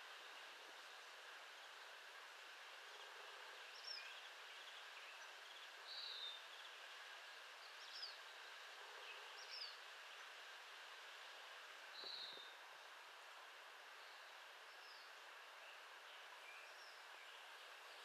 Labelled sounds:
Eared Quetzal (Euptilotis neoxenus)